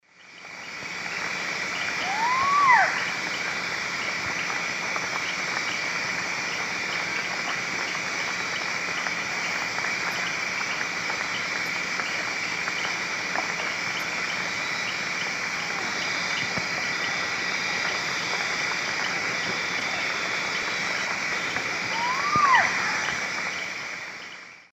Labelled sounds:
Black-banded Owl (Strix huhula)
- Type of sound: call
- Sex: female
- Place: Sucumbíos: 'La Selva Jungle Lodge', n bank Río Napo, Ecuador
- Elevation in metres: 220